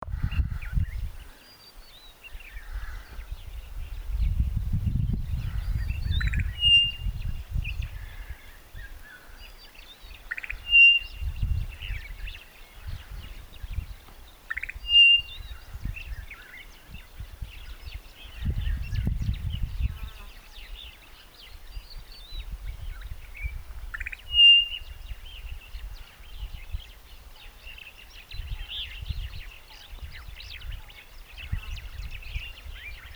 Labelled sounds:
Bokmakierie (Telophorus zeylonus)
- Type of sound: call
- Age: adult
- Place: Deelfontein, Vredefort, Free State, South Africa
- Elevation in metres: 1400
- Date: 2022-12-06 08:30